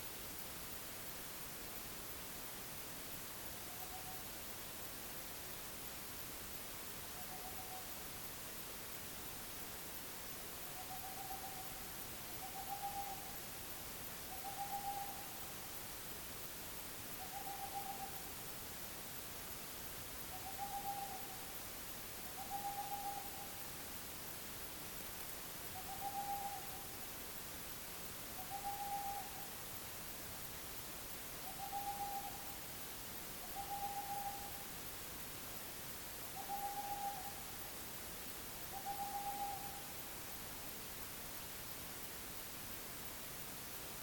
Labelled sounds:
Boreal Owl (Aegolius funereus)